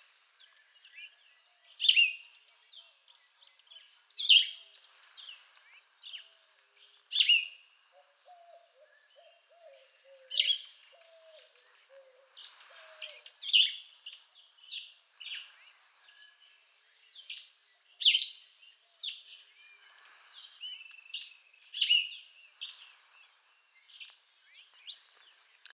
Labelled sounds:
Plumbeous Vireo (Vireo plumbeus)
- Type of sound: song